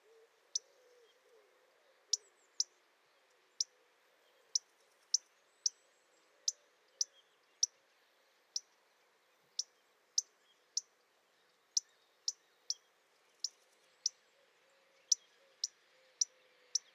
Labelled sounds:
Common Grasshopper Warbler (Locustella naevia)